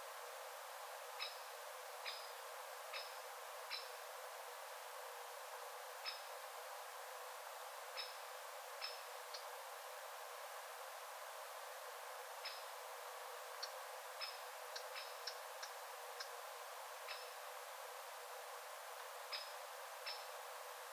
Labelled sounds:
Great Spotted Woodpecker (Dendrocopos major)
- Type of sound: alarm call